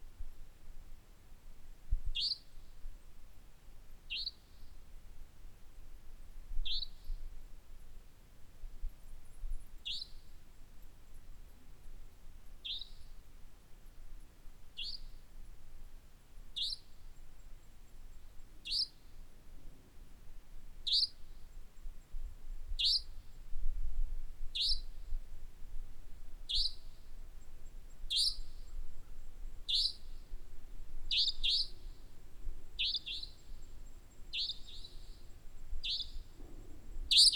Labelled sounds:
Savanna Nightjar (Caprimulgus affinis)